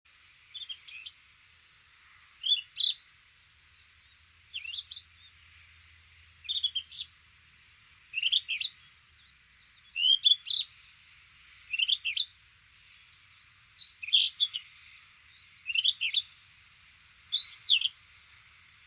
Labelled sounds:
Rufous-tailed Scrub Robin (Cercotrichas galactotes)
- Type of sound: song
- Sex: male
- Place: bollullos par del condado, huelva, andalucía, Spain
- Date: 2016-06-25
- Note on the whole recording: Parte 3 de 5. Sesión de canto del macho tercero grabado en la zona. posado en un naranjo cerca de la autopista. Grabado en una zona de secano donde se mezclan viñedos y olivares